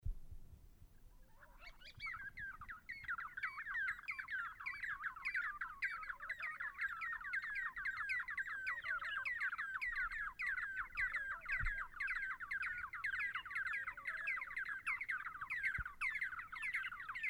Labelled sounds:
Yellow-breasted Barbet (Trachyphonus margaritatus)
- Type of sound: song
- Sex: female, male
- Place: Assamo, Djibouti
- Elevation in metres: 550
- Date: 2016-01-04 09:30
- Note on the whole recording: - Chorus given by 3 individuals (one male and two females) on the top of a tree after a playback of male solo song